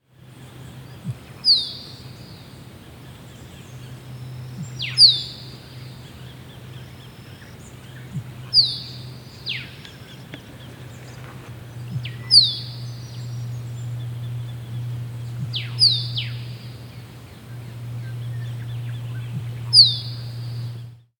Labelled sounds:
Musk Duck (Biziura lobata)
- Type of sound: song
- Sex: male
- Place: Dunn's Swamp, near Rylstone, NSW, Australia
- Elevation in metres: 650
- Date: 2014-11-04 07:30
- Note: Male displaying